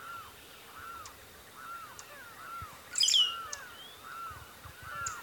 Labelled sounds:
Screaming Cowbird (Molothrus rufoaxillaris)
- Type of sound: call
- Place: Blumental, Teniente Primero Manuel Irala Fernández, Presidente Hayes, Paraguay
- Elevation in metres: 110
- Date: 2014-09-17 06:30